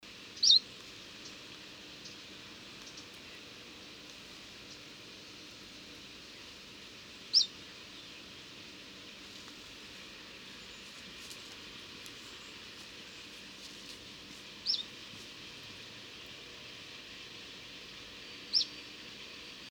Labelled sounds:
Common Chiffchaff (Phylloscopus collybita)
- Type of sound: call
- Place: Esparreguera, riu Llobregat, Catalonia, Spain
- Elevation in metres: 70
- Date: 2017-10-26 16:30